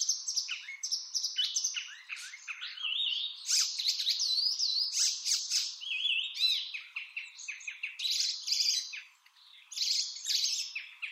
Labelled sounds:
Icterine Warbler (Hippolais icterina)
- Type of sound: song